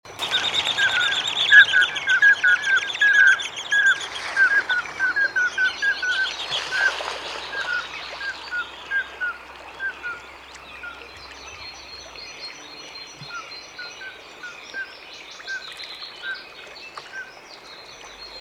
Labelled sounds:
Common Scoter (Melanitta nigra)
- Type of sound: call, flight call
- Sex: female, male
- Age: adult
- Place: An Gearasdan, Na Gàidhealtachd, Scotland, United Kingdom
- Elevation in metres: 0
- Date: 2021-04-24 13:13
- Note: A small flock of six birds, two males and four females briefly taking off and landing at a pre-breeding gathering during display